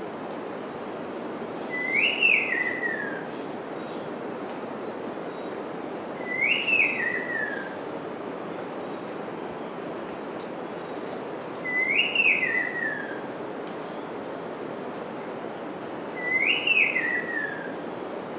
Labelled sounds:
Slate-colored Grosbeak (Saltator grossus)
- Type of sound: song